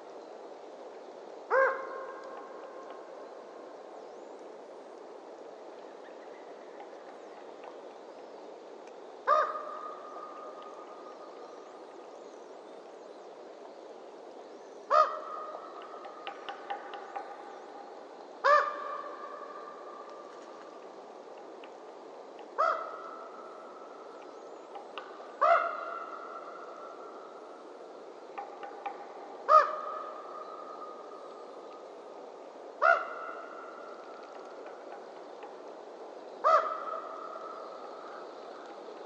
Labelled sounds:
Northern Raven (Corvus corax)